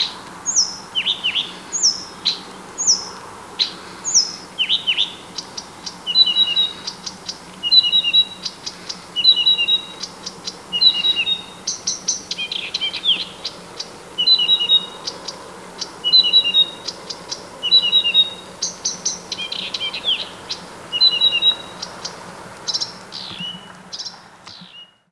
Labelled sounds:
Blyth's Reed Warbler (Acrocephalus dumetorum)
- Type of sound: song